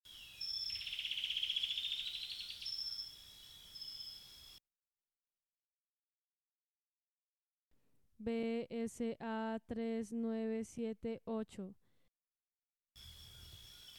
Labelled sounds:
Striped Woodcreeper (Xiphorhynchus obsoletus)